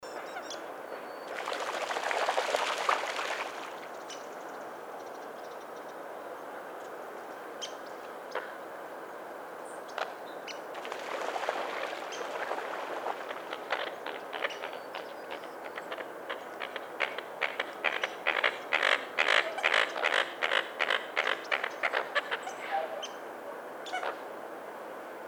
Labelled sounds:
American Coot (Fulica americana)
- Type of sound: call
- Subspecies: americana
- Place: Sweetwater Wetlands, Pima County, Arizona, United States
- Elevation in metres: 700
- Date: 2018-01-12 12:25